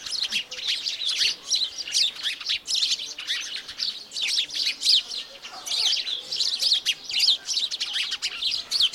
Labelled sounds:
House Sparrow (Passer domesticus)
- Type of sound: call
- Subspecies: indicus
- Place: Centre for Desert & Ocean (CEDO), India
- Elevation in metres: 110
- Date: 2012-02-20 13:30
- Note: More than 10 birds, in bushes at edge of village